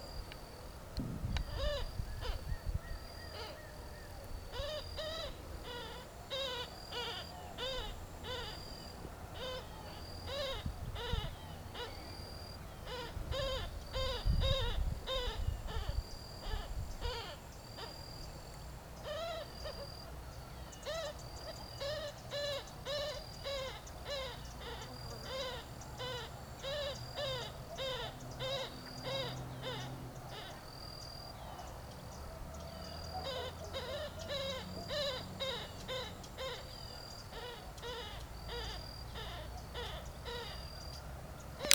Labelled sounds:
Least Grebe (Tachybaptus dominicus)
- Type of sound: call